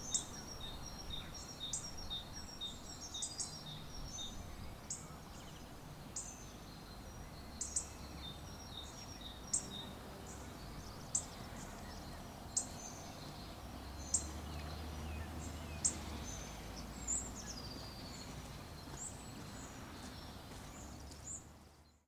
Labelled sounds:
Hawfinch (Coccothraustes coccothraustes)
- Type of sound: call